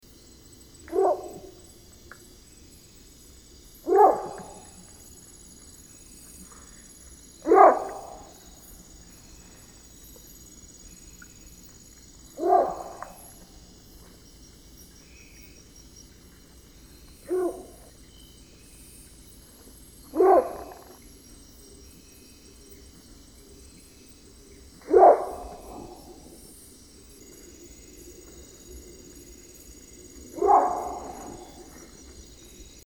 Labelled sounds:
Great Potoo (Nyctibius grandis)
- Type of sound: call
- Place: Yasuní Research Station, Parque Nacional Yasuní, Orellana, Ecuador
- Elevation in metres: 250
- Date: 2010-08-22 20:30
- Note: calls from a flying bird